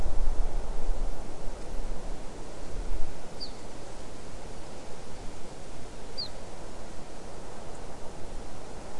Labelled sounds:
Ortolan Bunting (Emberiza hortulana)
- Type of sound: nocturnal flight call
- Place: Bolquère, Pyrénées-Orientales, Occitanie, France
- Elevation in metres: 1700
- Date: 2021-09-22 01:30